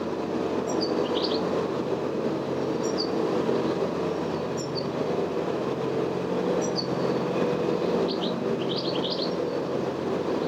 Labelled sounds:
European Goldfinch (Carduelis carduelis)
- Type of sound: flight call
- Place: Plaça Vila VNG - Catalunya, Spain
- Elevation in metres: 20
- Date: 2021-06-30 06:05